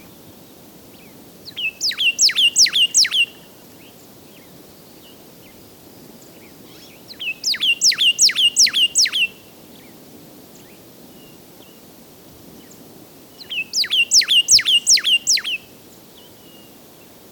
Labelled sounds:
Pyrrhuloxia (Cardinalis sinuatus)
- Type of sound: song
- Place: Saguaro Nation Park - East Unit, Pima County, Arizona, United States
- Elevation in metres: 950
- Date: 2022-04-03 08:00